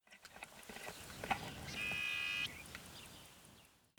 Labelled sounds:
Trumpeter Finch (Bucanetes githagineus)
- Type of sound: song
- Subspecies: zedlitzi
- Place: Bou Omrane, El Guetar, Gafsa, Tunisia
- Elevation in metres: 600
- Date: 2015-05-16 14:00